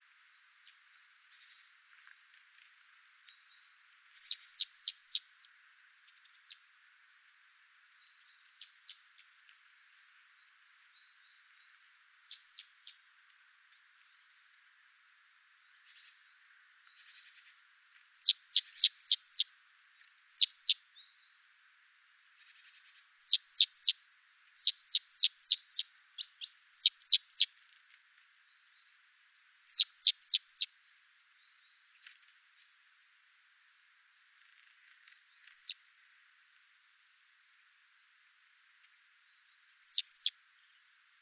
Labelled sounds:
Great Tit (Parus major)
- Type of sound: call
- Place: Augsburg, Lech km 47, 0--km 50, 4, Germany
- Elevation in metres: 120
- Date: 2014-01-16 09:00